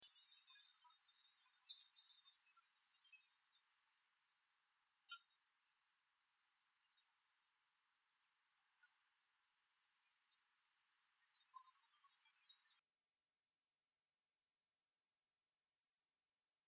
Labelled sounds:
Olive-backed Sunbird (Cinnyris jugularis)
- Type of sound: call
- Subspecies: infrenatus
- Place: Numana, Wangi-Wangi Island, Wakatobi Regency, South East Sulawesi, Indonesia
- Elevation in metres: 10
- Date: 2010-07-14 07:00